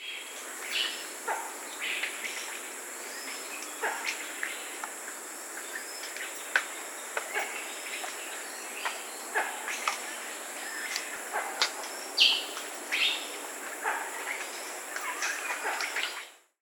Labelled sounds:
Wrinkled Hornbill (Rhabdotorrhinus corrugatus)
- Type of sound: call
- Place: Lower Kinabatangan River, Sabah, Borneo, Malaysia
- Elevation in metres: 20
- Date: 2015-07-16 16:30